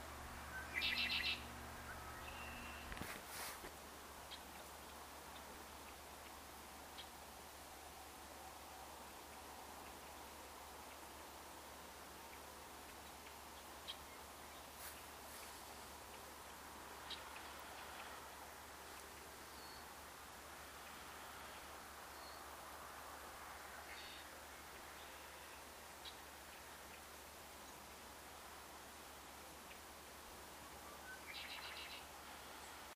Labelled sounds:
Red-winged Blackbird (Agelaius phoeniceus)